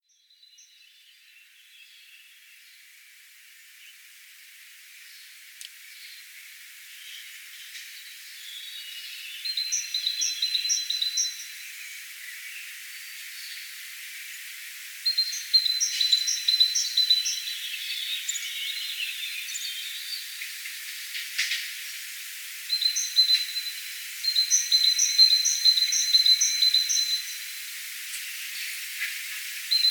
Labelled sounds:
Great Tit (Parus major)
- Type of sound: song
- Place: Padua (near Padova), Provincia di Padova, Veneto, Italy
- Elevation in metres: 10
- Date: 2017-06-17 09:30
- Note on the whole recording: - Editing: high pass filter, low pass filter, normalize, noise reduction - Urban habitat